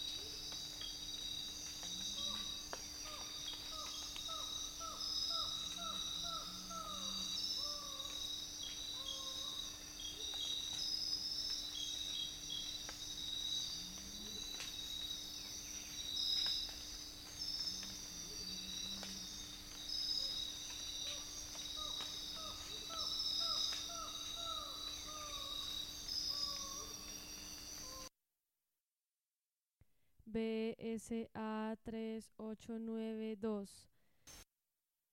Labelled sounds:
Slaty-backed Forest Falcon (Micrastur mirandollei)
- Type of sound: song